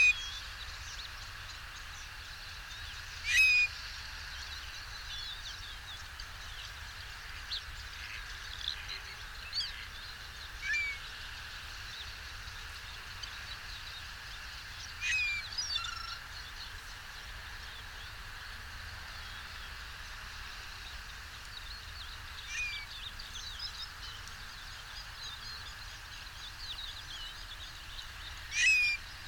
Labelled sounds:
Eurasian Stone-curlew (Burhinus oedicnemus)